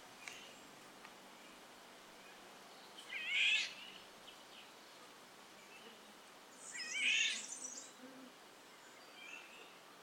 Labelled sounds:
Eurasian Golden Oriole (Oriolus oriolus)